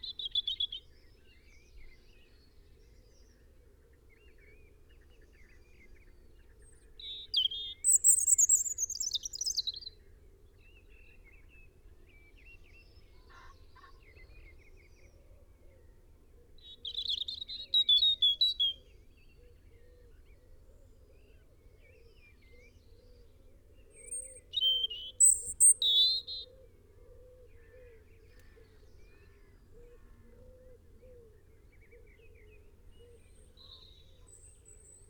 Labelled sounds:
European Robin (Erithacus rubecula)
- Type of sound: song